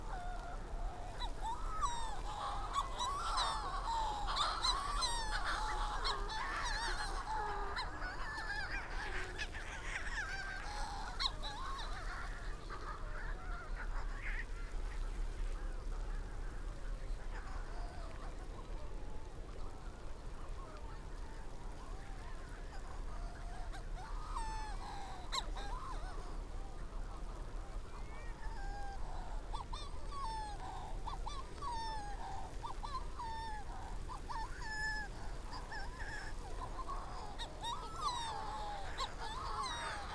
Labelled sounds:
Manx Shearwater (Puffinus puffinus)
- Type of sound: call
- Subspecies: puffinus
- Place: Marloes and St. Brides, Pembrokeshire, Wales, United Kingdom
- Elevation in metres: 30
- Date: 2016-05-20 23:19
- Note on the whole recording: Manx shearwater calls ... not filtered ... parabolic ... background noise ... wind and rain